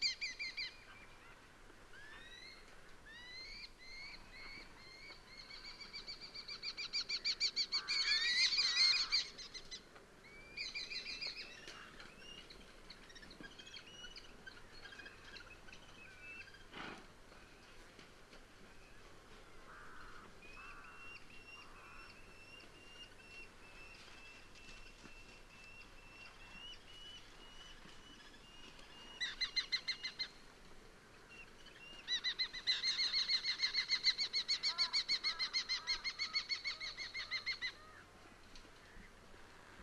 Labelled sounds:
Red-footed Falcon (Falco vespertinus)
- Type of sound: call